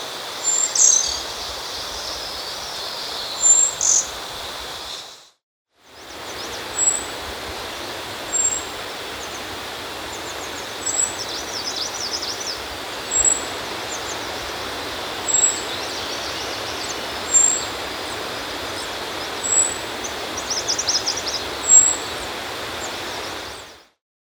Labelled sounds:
Rufous-bellied Niltava (Niltava sundara)